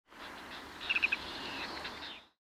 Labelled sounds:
Ruddy Turnstone (Arenaria interpres)
- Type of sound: flight call
- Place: Kiritappu area, Hokkaido, Japan
- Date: 2015-06-03 7:00